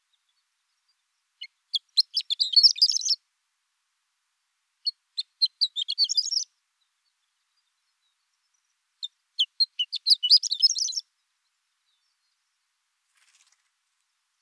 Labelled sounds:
Horned Lark (Eremophila alpestris)
- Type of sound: song